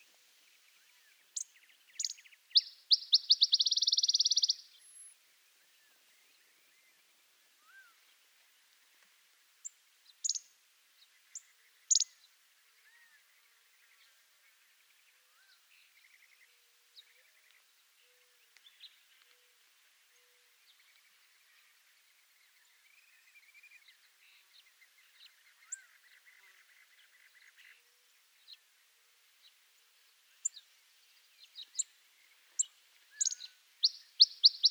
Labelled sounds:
Botteri's Sparrow (Peucaea botterii)
- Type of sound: song